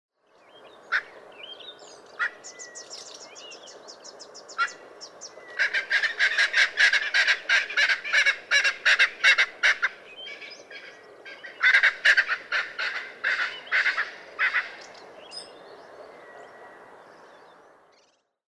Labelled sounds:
Cape Spurfowl (Pternistis capensis)
- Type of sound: call
- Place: Paarl Mountain area, Paarl, Western Cape, South Africa
- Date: 2017-09-17 07:30
- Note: Call and call in flight